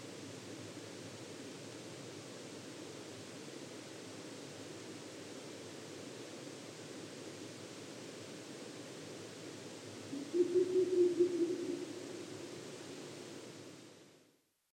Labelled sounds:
Ural Owl (Strix uralensis)
- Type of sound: call